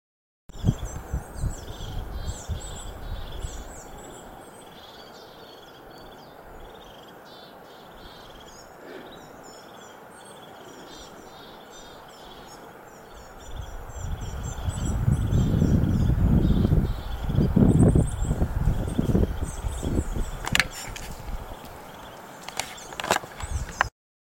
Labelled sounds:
Willow Tit (Poecile montanus)
- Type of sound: alarm call, call
- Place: Saint-Pierre-d'Entremont, Isère, Rhône-Alpes, France
- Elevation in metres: 1500
- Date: 2015-02-20 17:00